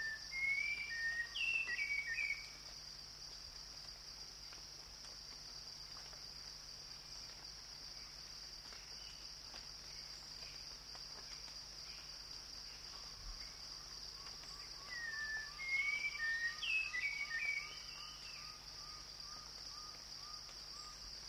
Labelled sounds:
Spot-winged Thrush (Geokichla spiloptera)
- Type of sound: song